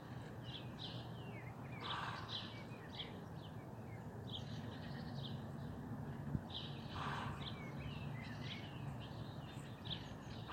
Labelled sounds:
Great Spotted Woodpecker (Dendrocopos major)
- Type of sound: drumming